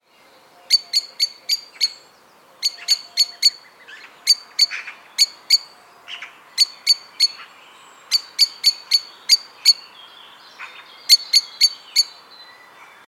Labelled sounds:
Common Blackbird (Turdus merula)
- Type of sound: alarm call
- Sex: male
- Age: adult
- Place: South Park (near Głogów), Dolnośląskie Voivodeship, Poland
- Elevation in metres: 110
- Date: 2022-05-03 07:10
- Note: park in the city, reaction to the presence of Magpie